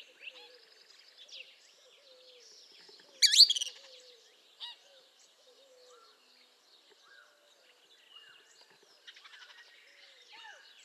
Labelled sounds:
Thick-billed Kingbird (Tyrannus crassirostris)
- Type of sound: call